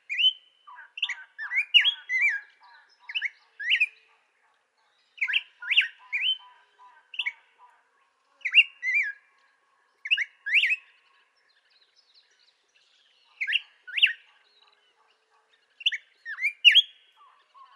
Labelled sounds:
Yellow Grosbeak (Pheucticus chrysopeplus)